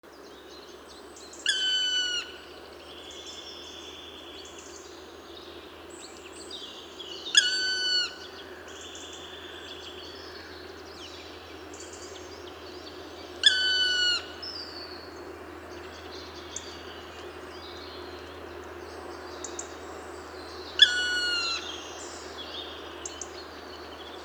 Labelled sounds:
Black Woodpecker (Dryocopus martius)
- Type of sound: call
- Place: Aarberg BE, Switzerland
- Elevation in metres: 350
- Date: 2008-03-31